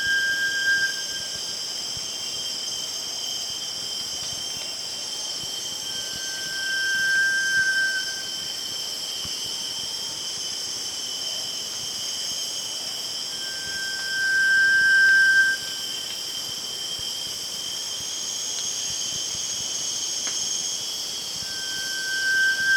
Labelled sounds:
Rail-babbler (Eupetes macrocerus)
- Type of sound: song